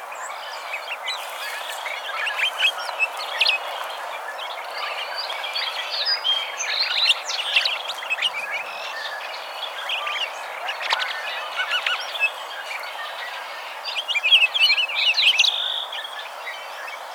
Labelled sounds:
Pine Grosbeak (Pinicola enucleator)